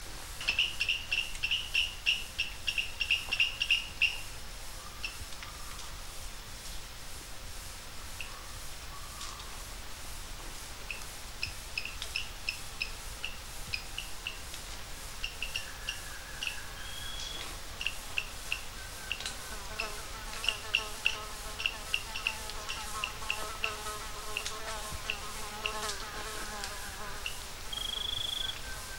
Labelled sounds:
Eared Pygmy Tyrant (Myiornis auricularis)